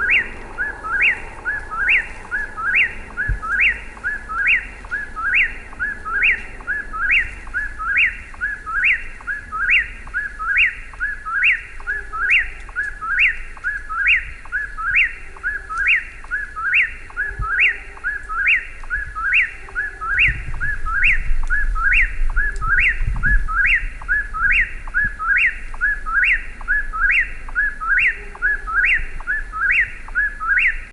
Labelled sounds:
Eastern Whip-poor-will (Antrostomus vociferus)
- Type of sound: song